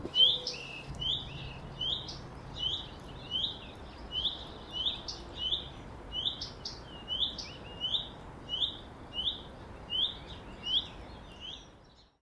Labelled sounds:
Common Redstart (Phoenicurus phoenicurus)
- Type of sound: alarm call, call
- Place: Poitiers, Vienne, Nouvelle-Aquitaine, France
- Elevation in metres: 110
- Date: 2019-06-01 08:30